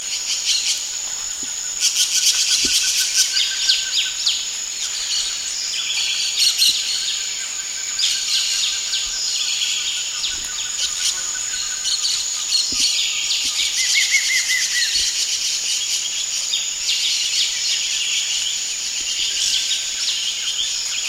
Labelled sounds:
Golden-winged Parakeet (Brotogeris chrysoptera)
- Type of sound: flight call
- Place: 'piste Armontabo', piste de Saut Maripa, Saint-Georges, French Guiana
- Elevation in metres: 90
- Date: 2019-01-27 08:30